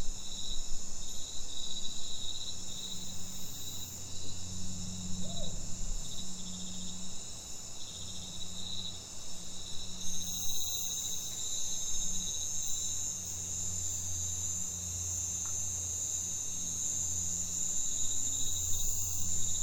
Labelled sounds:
Black-and-white Owl (Strix nigrolineata)
- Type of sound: call